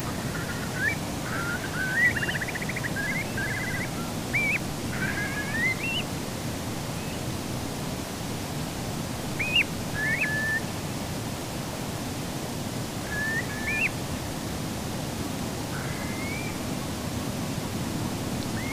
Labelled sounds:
Common Ringed Plover (Charadrius hiaticula)
- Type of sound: nocturnal flight call
- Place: Ireland (near Ballyvoge), Cork, County Cork, Ireland
- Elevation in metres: 50
- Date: 2021-09-01 05:00